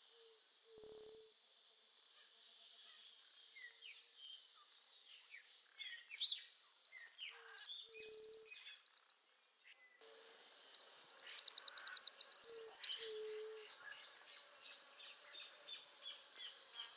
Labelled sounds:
White-throated Kingbird (Tyrannus albogularis)
- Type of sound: call